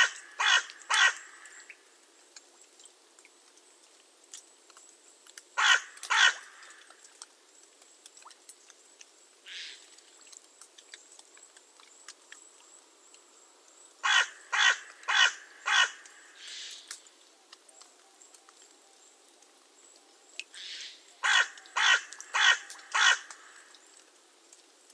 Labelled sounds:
Hooded Crow (Corvus cornix)
- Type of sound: call